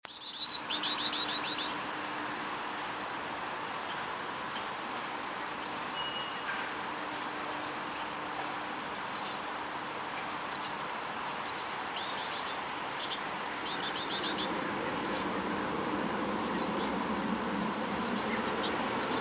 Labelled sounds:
Lesser Goldfinch (Spinus psaltria)
- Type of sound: call
- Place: 2310 North Wygant Street, North Portland, Multnomah County, Oregon, United States
- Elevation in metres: 60
- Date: 2018-08-11 10:08
- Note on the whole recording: Recording amplified. High pass filter. Birds feeding on a thistle feeder